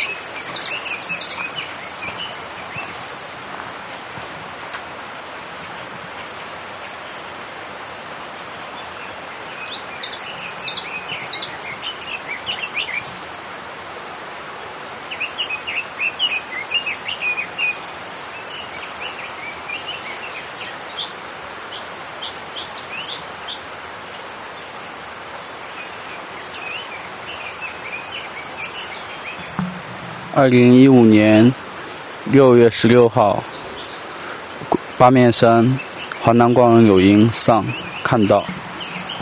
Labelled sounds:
Hartert's Leaf Warbler (Phylloscopus goodsoni)
- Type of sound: song
- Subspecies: fokiensis
- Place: Bamianshan NR, Chenzhou Shi, Hunan Sheng, China
- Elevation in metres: 1500
- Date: 2015-06-16 16:30